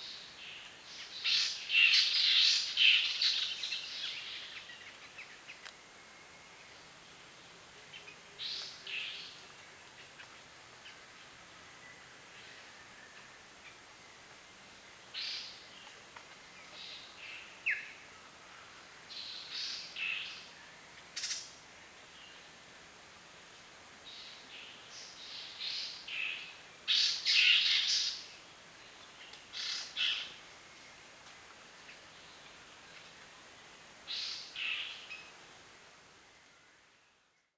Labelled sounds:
Pin-striped Tit-Babbler (Mixornis gularis)